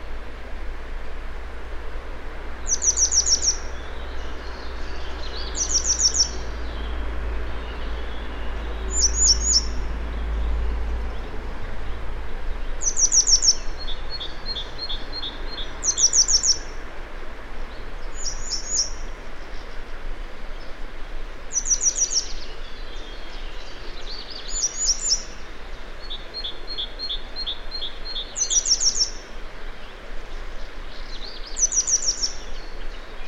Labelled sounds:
Grey Wagtail (Motacilla cinerea)
- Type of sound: song